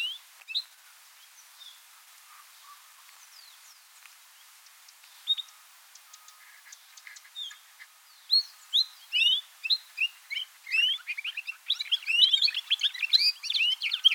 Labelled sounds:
Yemen Linnet (Linaria yemenensis)
- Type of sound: song